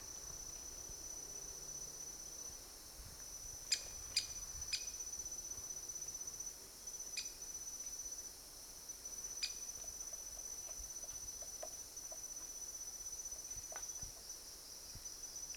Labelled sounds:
Philippine Pygmy Woodpecker (Yungipicus maculatus)
- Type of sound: call
- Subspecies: fulvifasciatus
- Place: Milan Falls, Eastern Samar, Eastern Visayas, Philippines
- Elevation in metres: 130
- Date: 2015-01-22 08:30
- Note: No modification to recording. Sex of bird unclear. Bird high on snag at edge of forest, by a clearing. A dull, rainy day